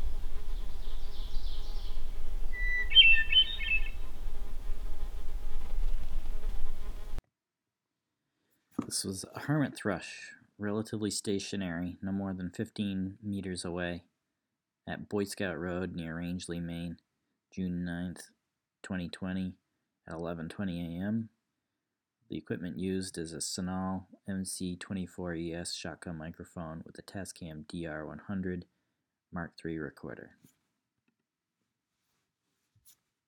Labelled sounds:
Hermit Thrush (Catharus guttatus)
- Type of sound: song